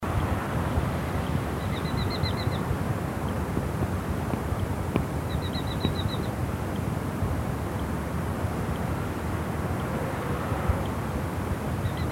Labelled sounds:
Paramo Tapaculo (Scytalopus opacus)
- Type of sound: call
- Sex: female
- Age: adult
- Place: Azuay: upper Gualaceo-Limón road, Ecuador
- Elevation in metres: 3150
- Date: 1987-06-18
- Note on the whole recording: First cut natural, rest after playback. Collected (ZMUC 80024). Tape ref. 1987 VIIB 459-470, 472-482, 483-496, 522-541